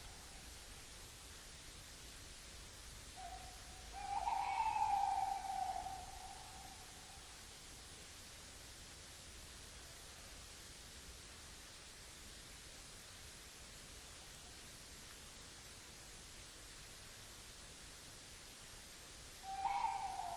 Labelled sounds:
Tawny Owl (Strix aluco)